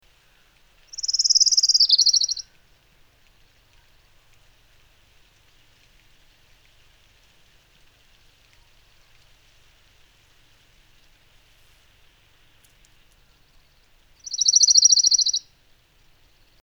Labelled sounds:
Orange-crowned Warbler (Leiothlypis celata)
- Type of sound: song
- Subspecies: lutescens
- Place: English Camp, San Juan Island National Historical Park, San Juan Co., Washington, United States
- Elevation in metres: 5
- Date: 2011-04-22 15:00
- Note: natural vocalization; this individual would alternate two song types in its singing bouts